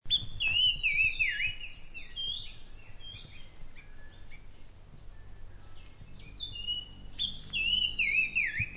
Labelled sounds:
Rufous-backed Sibia (Leioptila annectens)
- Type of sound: song
- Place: Doi Inthanon, Thailand
- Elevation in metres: 2500
- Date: 2018-11-20 10:30